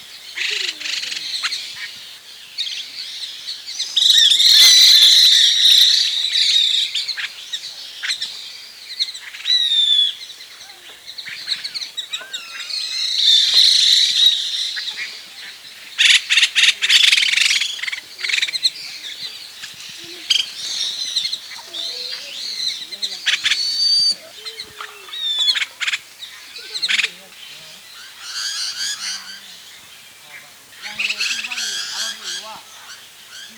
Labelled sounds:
White-throated Laughingthrush (Pterorhinus albogularis)
- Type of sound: call
- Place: Tendy Falls (near Godawari), Bagmati, Central Development Region, Nepal
- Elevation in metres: 1700
- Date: 1987-01-19 14:15